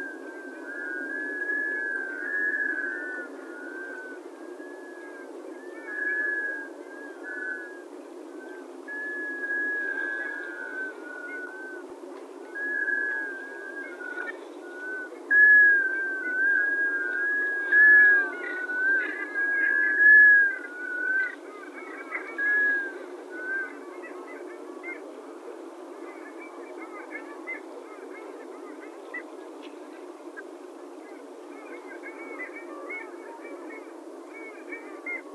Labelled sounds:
Black Scoter (Melanitta americana)